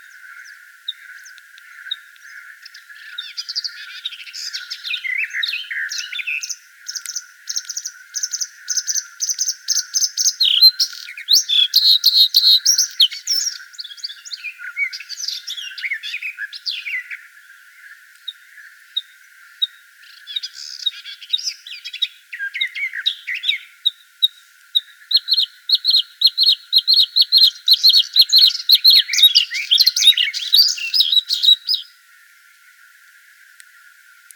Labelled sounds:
Bluethroat (Luscinia svecica)
- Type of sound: song